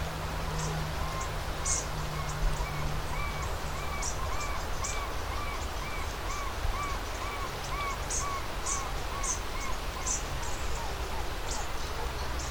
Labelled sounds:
American Bushtit (Psaltriparus minimus)
- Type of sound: call